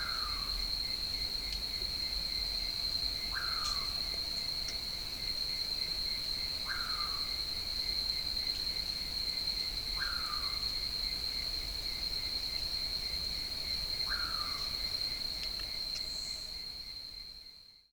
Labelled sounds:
Ocellated Poorwill (Nyctiphrynus ocellatus)
- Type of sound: song